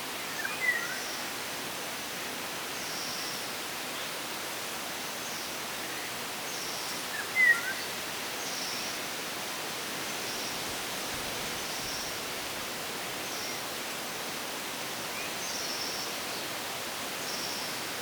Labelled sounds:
Eurasian Golden Oriole (Oriolus oriolus)
- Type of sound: song